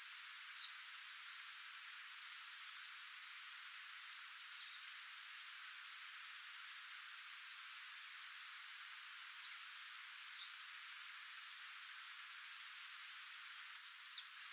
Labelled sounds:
Goldcrest (Regulus regulus)